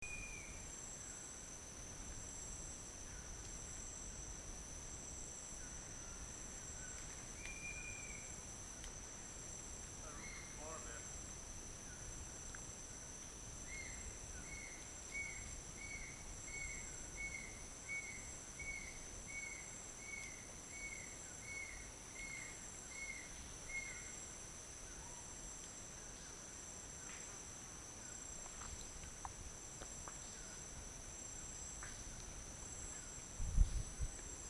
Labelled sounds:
Rufous Mourner (Rhytipterna holerythra)
- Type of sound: song
- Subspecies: holerythra
- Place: Darién Province, Panama
- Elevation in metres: 550
- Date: 2019-12-16 16:00
- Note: On the cut, there are a couple of lone whistles near the beginning, and then a long series, somewhat reminiscent of an antpitta or perhaps a raptor. I'm not sure if the whistles near the beginning are made by the same bird, but I think so. Euclides Campos identified this as Rufous Mourner and indeed, it matches other reference recordings, including one from eastern Honduras